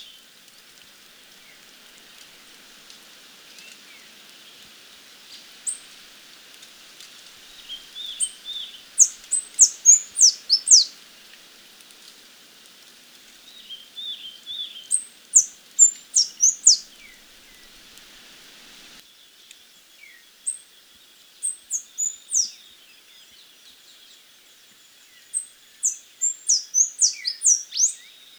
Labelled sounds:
Orange-headed Tanager (Thlypopsis sordida)
- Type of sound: canto